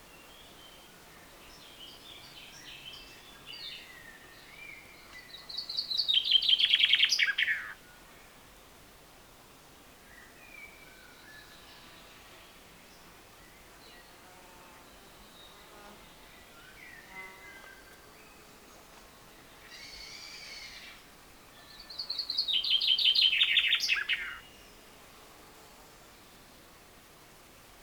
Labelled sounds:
Common Chaffinch (Fringilla coelebs)
- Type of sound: song